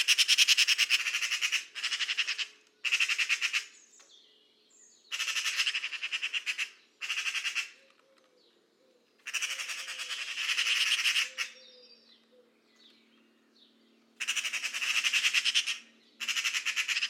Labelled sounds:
Eurasian Magpie (Pica pica)
- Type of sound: alarm call